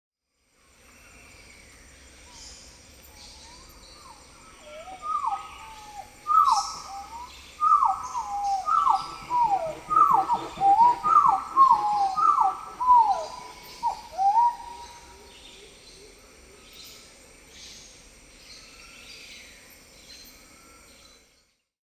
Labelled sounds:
New Guinea Friarbird (Philemon novaeguineae)
- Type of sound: song
- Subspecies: novaeguineae
- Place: near Malagufuk, Klasow Valley, Sorong, Papua Barat, Indonesia
- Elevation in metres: 100
- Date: 2019-08-19 11:00